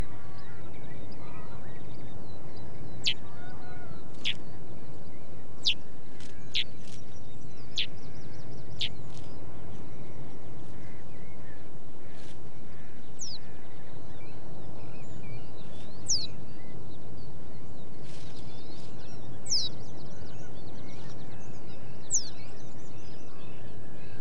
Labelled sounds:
Common Reed Bunting (Emberiza schoeniclus)
- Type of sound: call, chock call
- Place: Tacumshane, Wexford, County Wexford, Ireland
- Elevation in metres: 0
- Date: 2022-04-17 02:00